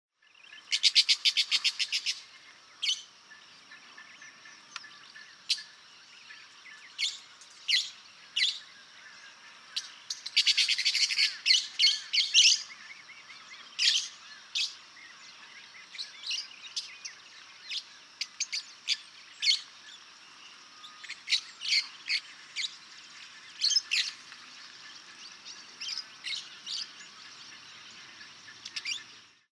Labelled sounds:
Yellow-collared Lovebird (Agapornis personatus)
- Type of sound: call
- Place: Kilimanjaro Golf and Wildlife Estate, Usa River, Arusha, Tanzania
- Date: 2019-10-28 09:30